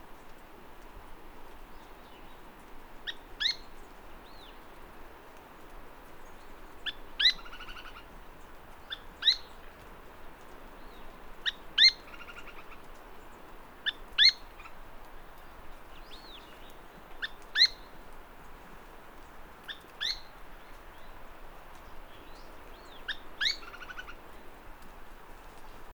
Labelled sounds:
Apurimac Spinetail (Synallaxis courseni)
- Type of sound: song